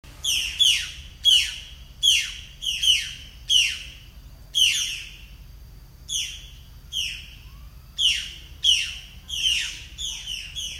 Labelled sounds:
Violaceous Jay (Cyanocorax violaceus)
- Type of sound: call, song
- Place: Centro de Investigación y Conservación de Río Los Amigos (CICRA), Peru
- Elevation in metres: 260
- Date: 2018-06-04 16:30